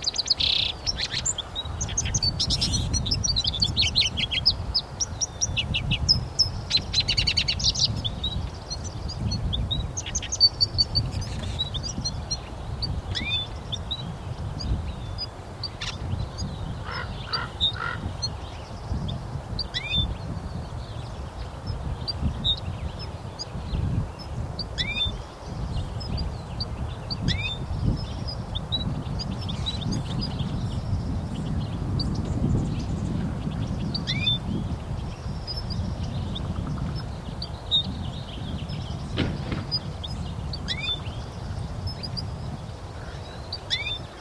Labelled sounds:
Lawrence's Goldfinch (Spinus lawrencei)
- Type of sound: call